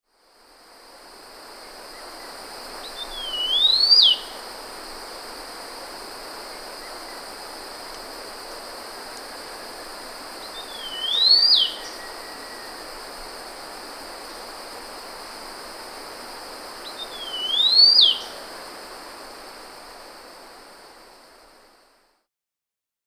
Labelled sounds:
Sunda Bush Warbler (Horornis vulcanius)
- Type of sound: song
- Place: Mount Kinabalu, Sabah, Borneo, Malaysia
- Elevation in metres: 1700